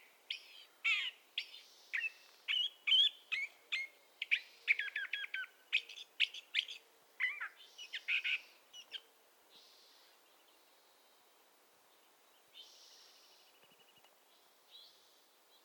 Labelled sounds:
California Thrasher (Toxostoma redivivum)
- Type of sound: song